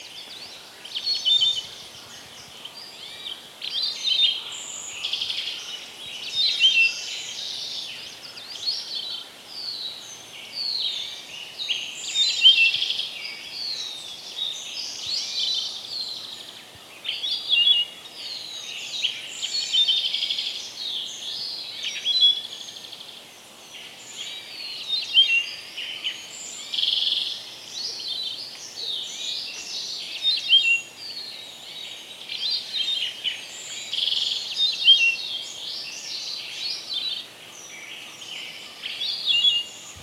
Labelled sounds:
Russet Nightingale-Thrush (Catharus occidentalis)
- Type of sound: song
- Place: Floripondio road, Volcan de Nieve, Jalisco, Mexico
- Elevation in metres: 2400
- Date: 2002-03-25 06:15
- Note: ID certainty 80%. (Archiv. tape 141 side A track 18 seq. A)